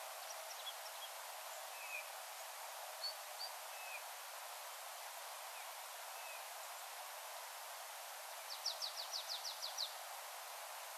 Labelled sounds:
Marsh Tit (Poecile palustris)
- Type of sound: song